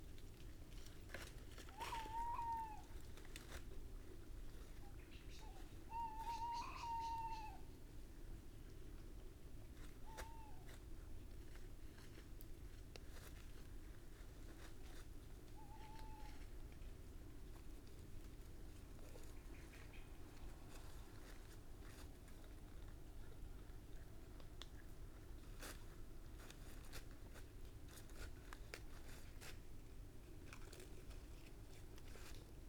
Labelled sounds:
Tawny Owl (Strix aluco)
- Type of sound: call
- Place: Ryedale District, (near Helperthorpe), North Yorkshire, England, United Kingdom
- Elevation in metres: 90
- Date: 2020-11-10 06:21